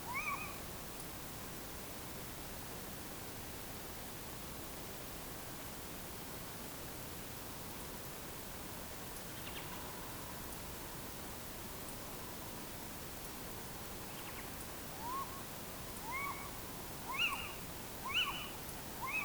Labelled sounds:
Little Owl (Athene noctua)